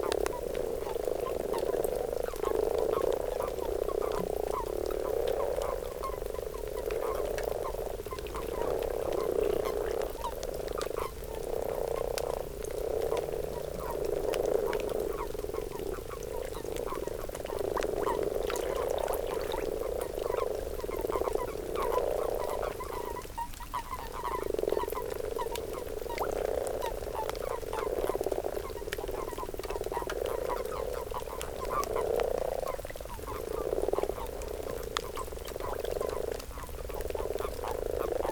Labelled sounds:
Common Frog (Rana temporaria)
- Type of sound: advertisement call